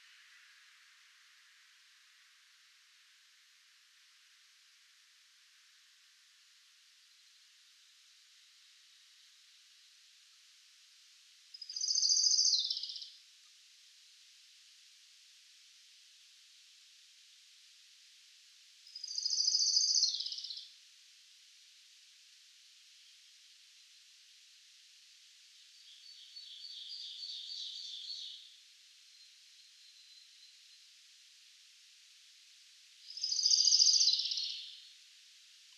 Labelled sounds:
Orange-crowned Warbler (Leiothlypis celata)
- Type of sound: song